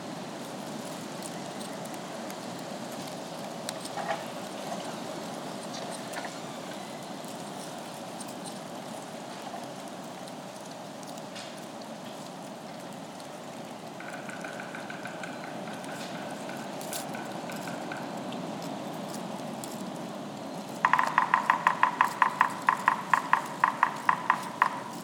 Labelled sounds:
Yellow-bellied Sapsucker (Sphyrapicus varius)
- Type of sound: drumming